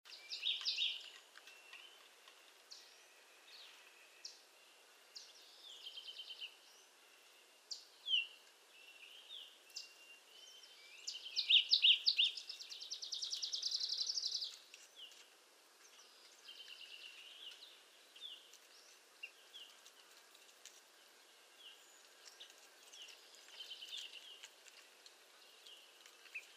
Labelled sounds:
Olive Warbler (Peucedramus taeniatus)
- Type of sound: call, song
- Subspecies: arizonae
- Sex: male
- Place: Mesa El Campanero, Yécora, Sonora, Mexico
- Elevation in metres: 2100
- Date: 2018-05-16 06:28
- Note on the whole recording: adult male individual no 1 recorded on this date (no 2 XC451114); adult male, short songs at start, call, long gap, after 2:00 soft long songs; interval shortened at 2:58, then a series of soft tew calls